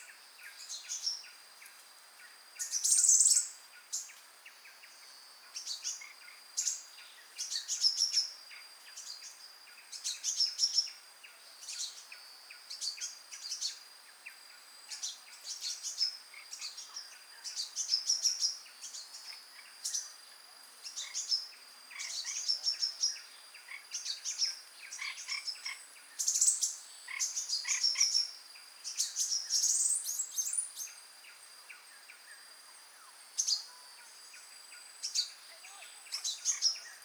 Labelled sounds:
Crimson Sunbird (Aethopyga siparaja)